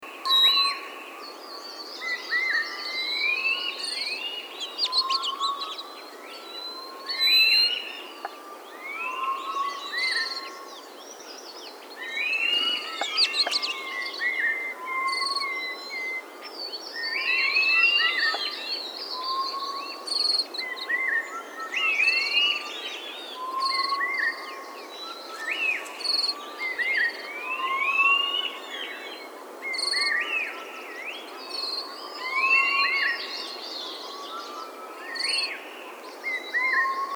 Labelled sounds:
Golden-naped Finch (Pyrrhoplectes epauletta)
- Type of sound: call
- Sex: male
- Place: Mishmi Hills, rd up to Muyudia hotel, Arunachal Pradesh, India
- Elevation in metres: 2000
- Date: 2013-04-09 07:59